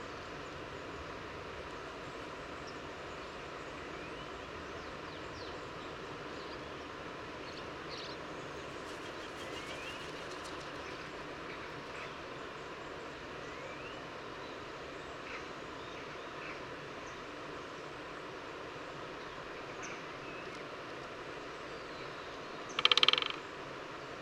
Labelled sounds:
Great Spotted Woodpecker (Dendrocopos major)
- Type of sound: drumming